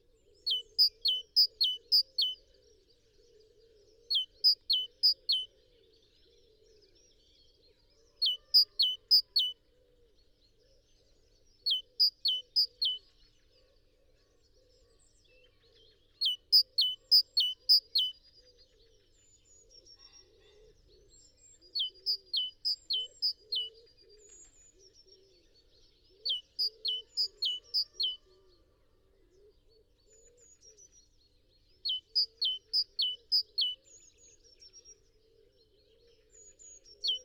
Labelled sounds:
Great Tit (Parus major)
- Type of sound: song